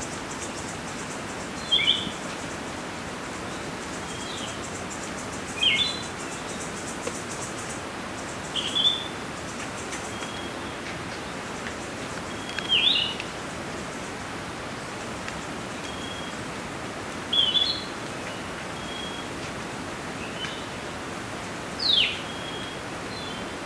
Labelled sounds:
Andean Solitaire (Myadestes ralloides)
- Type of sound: song